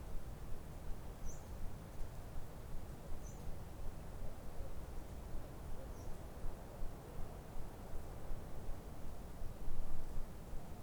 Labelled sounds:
Chatham Snipe (Coenocorypha pusilla)